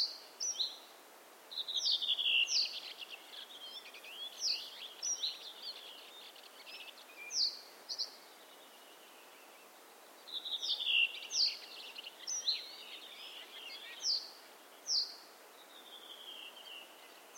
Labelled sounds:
Redwing (Turdus iliacus)
- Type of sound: song